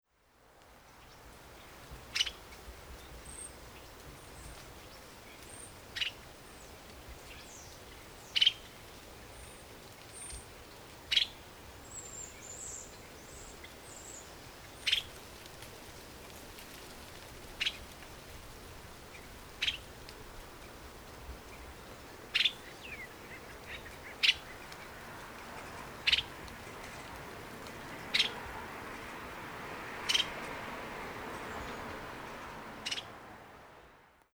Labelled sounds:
Western Tanager (Piranga ludoviciana)
- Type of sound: call
- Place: Moraga, Contra Costa County, California, United States
- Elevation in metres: 170
- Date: 2020-09-01 08:30
- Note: Calling from live oaks right next to the parking lot. High filter pass used and amplified slightly